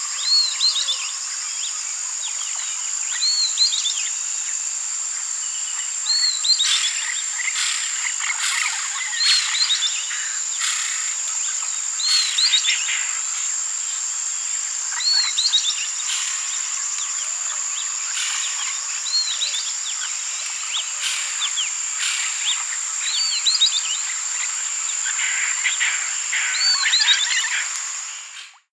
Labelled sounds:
Southern Beardless Tyrannulet (Camptostoma obsoletum)
- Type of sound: song
- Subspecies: olivaceum
- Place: Sani Lodge, Sucumbíos, Ecuador
- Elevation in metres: 240
- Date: 2019-06-29 06:30